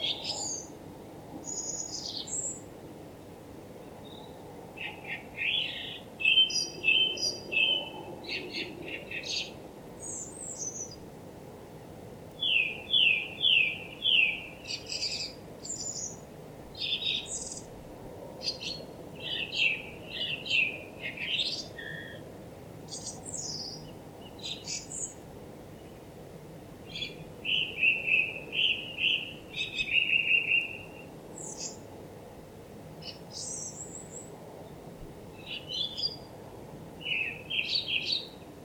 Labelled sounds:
Song Thrush (Turdus philomelos)
- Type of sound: song